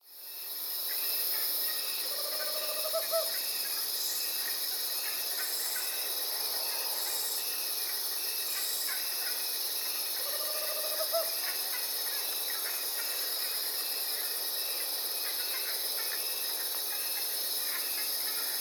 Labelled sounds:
Tropical Screech Owl (Megascops choliba)
- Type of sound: song
- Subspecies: cruciger
- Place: Arutam community, Ecuador
- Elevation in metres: 950
- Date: 2015-02-10 22:00